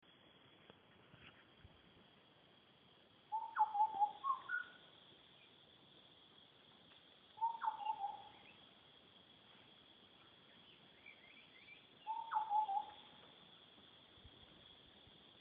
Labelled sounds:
Indian Scimitar Babbler (Pomatorhinus horsfieldii)
- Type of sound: call
- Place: Mhadei Wildlife Sanctuary (near Surla), North Goa, Goa, India
- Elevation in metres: 750
- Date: 2013-11-24 09:00